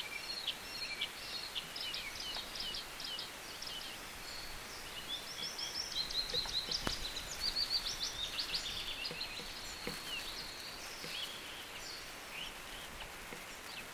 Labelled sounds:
Bluethroat (Luscinia svecica)